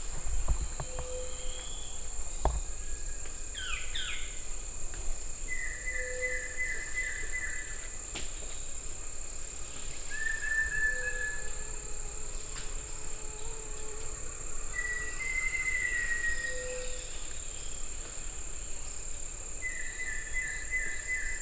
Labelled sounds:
Lawrence's Thrush (Turdus lawrencii)